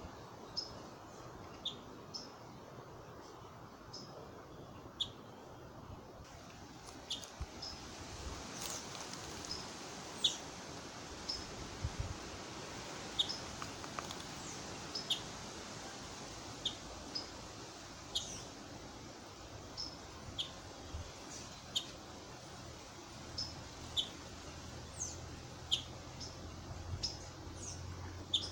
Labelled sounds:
White-lined Tanager (Tachyphonus rufus)
- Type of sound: call